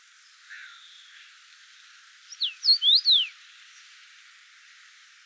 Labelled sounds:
Common Rosefinch (Carpodacus erythrinus)
- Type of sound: song
- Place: Katwijk aan Zee, Katwijk, Zuid-Holland, Netherlands
- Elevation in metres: 0
- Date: 2015-06-21 12:17